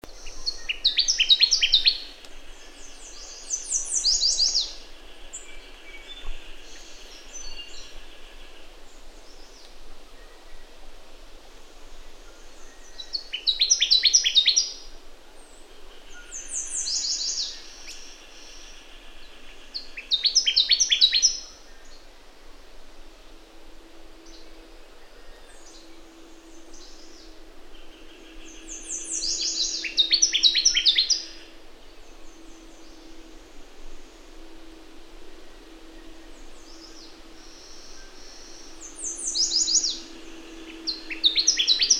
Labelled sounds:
Connecticut Warbler (Oporornis agilis)
- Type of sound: song
- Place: 3 km south of Fishing Lake, SK, Canada
- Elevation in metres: 3
- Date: 2013-05-28 11:20